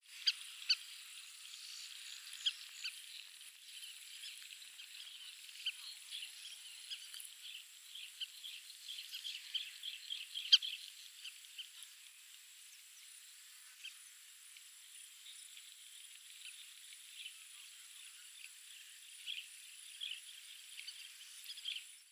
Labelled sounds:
Collared Pratincole (Glareola pratincola)
- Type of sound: flight call
- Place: Plaine du Sô, Abomey-Calavi, Benin
- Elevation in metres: 0
- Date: 2014-11-30 10:00